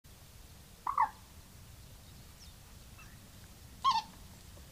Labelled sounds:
Common Moorhen (Gallinula chloropus)
- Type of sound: call
- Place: brazo del este, sevilla, andalucía, Spain
- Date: 2016-01-22